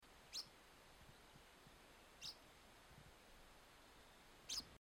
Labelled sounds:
Australian Pipit (Anthus australis)
- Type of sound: call
- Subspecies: australis
- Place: Werribee Treatment Plant, Victoria, Australia
- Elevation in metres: 0
- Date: 2013-12-24 11:00
- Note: A bird calling from a fence post then calling once in flight